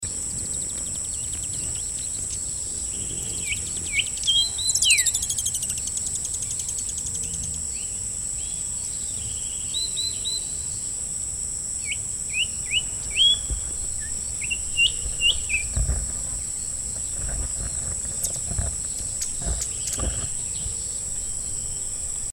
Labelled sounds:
Sapphire-throated Hummingbird (Chrysuronia coeruleogularis)
- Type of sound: song
- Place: Coloso, Sucre, Montes de Maria, Colombia
- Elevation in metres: 300
- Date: 2011-08-08 08:00